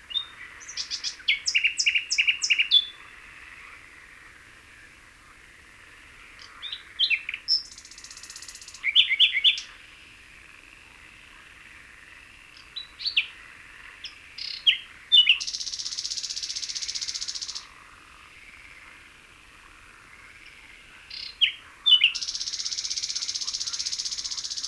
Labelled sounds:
Common Nightingale (Luscinia megarhynchos)
- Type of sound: song